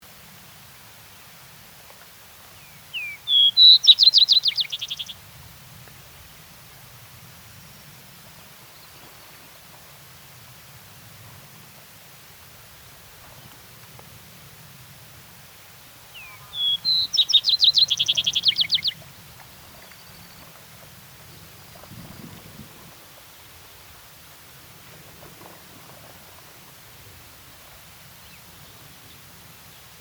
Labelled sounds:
Vesper Sparrow (Pooecetes gramineus)
- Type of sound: song
- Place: Coleville, Mono County, California, United States
- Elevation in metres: 2500
- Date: 2018-06-20 06:30
- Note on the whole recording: About 50ft away in sagebrush/montane shrubland